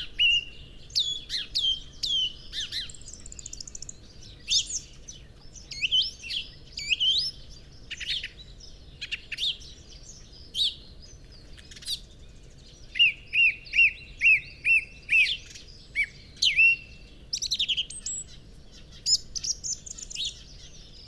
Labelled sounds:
Song Thrush (Turdus philomelos)
- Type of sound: song